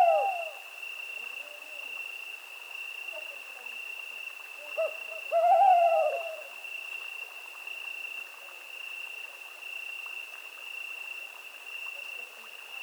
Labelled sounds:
Tawny Owl (Strix aluco)
- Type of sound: call